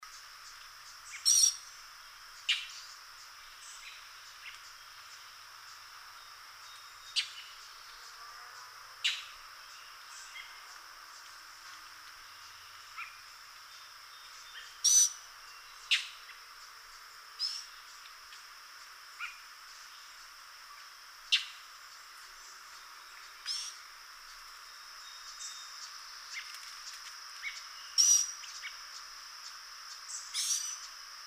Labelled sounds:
Northern Mockingbird (Mimus polyglottos)
- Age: juvenile
- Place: Lower Moreland (near Huntingdon Valley), Montgomery, Pennsylvania, United States
- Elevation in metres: 40
- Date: 2013-07-27 06:30